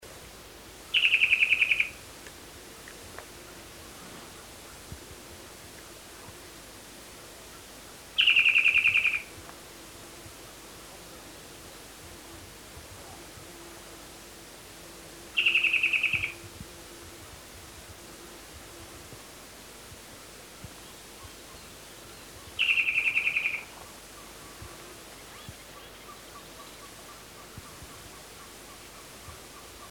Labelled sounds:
Equatorial Antpitta (Grallaria saturata)
- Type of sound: alarm call
- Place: Pichincha: Yanacocha, Volcán Pichincha, Ecuador
- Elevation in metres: 3500
- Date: 2005-02-22 11:00